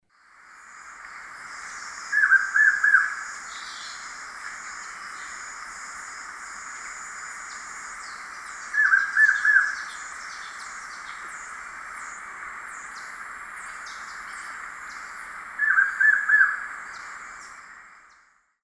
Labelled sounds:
Collared Trogon (Trogon collaris)
- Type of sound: song
- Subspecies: virginalis
- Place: Esmeraldas: Cooperativa Nueva Aurora, Río Guadero, Ecuador
- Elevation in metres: 400
- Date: 2001-04-21